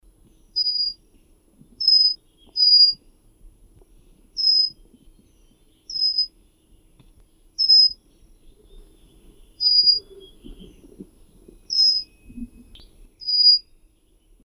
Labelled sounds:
Pygmy Cupwing (Pnoepyga pusilla)
- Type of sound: call
- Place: Lama Camp Eagle Nest wildlife sanctuary Arunachal Pradesh, India
- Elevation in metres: 2370
- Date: 2009-05-14 16:30
- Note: first time I am seeing and hearing this species. Only I have recorded it